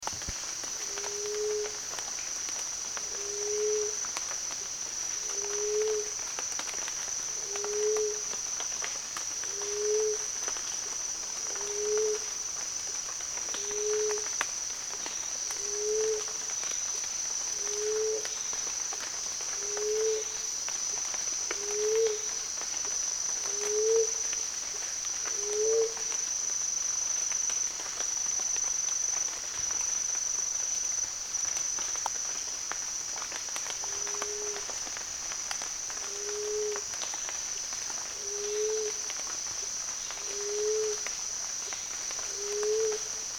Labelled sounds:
Common Emerald Dove (Chalcophaps indica)
- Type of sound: song
- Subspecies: indica
- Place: Pahang; Deerland, Malaysia
- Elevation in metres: 40
- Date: 2009-11-14 08:40